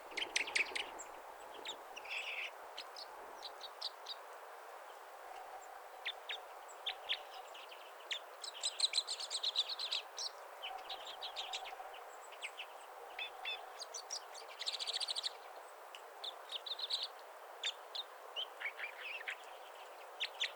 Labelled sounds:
Two-barred Crossbill (Loxia leucoptera)
- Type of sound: song